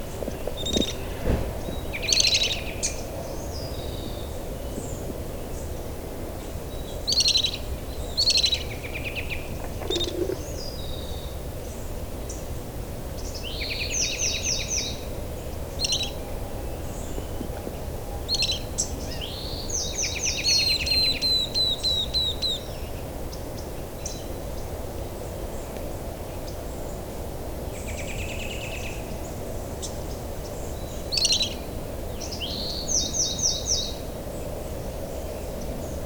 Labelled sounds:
Northern Beardless Tyrannulet (Camptostoma imberbe)
- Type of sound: song
- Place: Botanical Garden UNAM, Mexico
- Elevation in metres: 2300
- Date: 2021-03-13 08:00